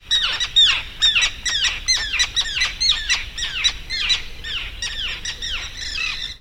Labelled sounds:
Common Tern (Sterna hirundo)
- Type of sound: call
- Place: Kassinsaari, Putkilahti, Jyväskylä, Finland
- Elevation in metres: 80
- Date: 2009-05-10 07:00